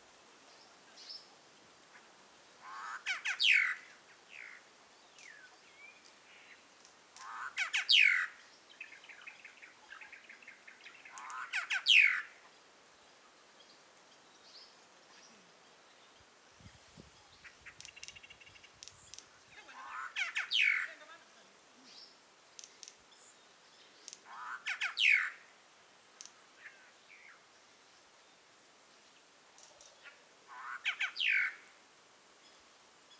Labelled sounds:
Rüppell's Starling (Lamprotornis purpuroptera)
- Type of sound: song